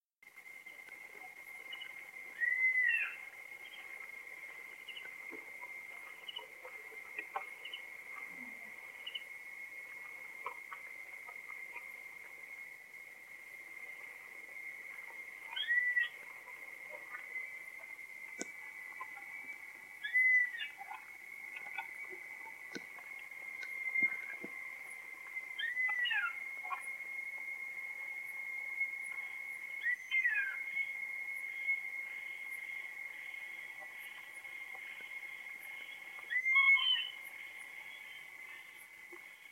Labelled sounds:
Nicobar Scops Owl (Otus alius)
- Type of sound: call
- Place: Campbell Bay, Great Nicobar, Andaman and Nicobar Islands, India
- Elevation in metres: 40
- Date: 2015-11-24 18:30
- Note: Heard some regular calls on a nearby palm/ coconut tree.. it was loud and continuous.. able to manage recording and saw him flying in torch light .. later we found one more near the guest house we were staying.. very loud and sitting pretty.. and after that number of them a Galathea bay.. where we had gone for the illusive Nicobar Megapod. these owls didint allowed us to sleep all night calling loudly at regular intervals... later got some call of Megapod also ..mixed with Nicobar Scops owl.. will upload shortly